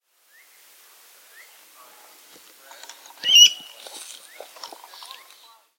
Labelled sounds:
Nutting's Flycatcher (Myiarchus nuttingi)
- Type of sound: call
- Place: Bill Williams River NWR, Arizona, United States
- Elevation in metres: 150
- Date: 2013-01-19 08:05
- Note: Same individual as in XC118769, the continuing 5th record for the U.S.A. eBird checklist